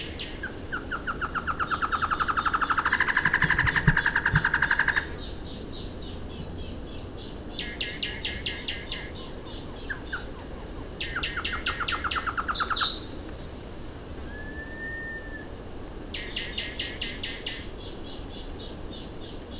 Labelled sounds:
Black-headed Trogon (Trogon melanocephalus)
- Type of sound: song
- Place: Chemuyil predio el venado Tulum, Quintana Roo, Mexico
- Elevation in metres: 10
- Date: 2019-05-03 10:00